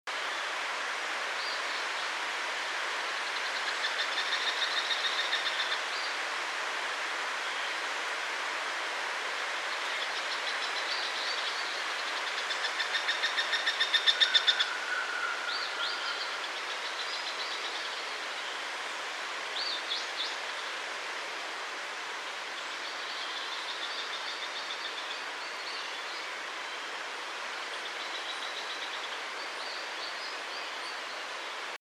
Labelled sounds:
Buff-browed Foliage-gleaner (Syndactyla rufosuperciliata)
- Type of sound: song
- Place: Bosque protector Pagaibamba, Chotas, Cajamarca, Peru
- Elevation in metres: 3200
- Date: 2008-08-16 05:07
- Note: ok, not a brilliant recording, but you can just hear the Bearded Guan calling in the background there. This is a really nice place, a transition from jalca to humid forest. I was sitting on a rocky top in the jalca with a small river flowing underneath. Birds were calling from forest edge maybe 20-50m away. High pass filter to get rid of the loudest river noise. Recorded on a CORBIDI expedition